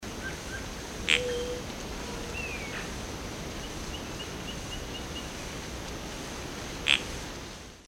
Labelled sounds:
Black-tailed Tityra (Tityra cayana)
- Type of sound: call
- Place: Boa Vista. Ilha São José, Brazil
- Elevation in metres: 70
- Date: 2001-07-11 08:00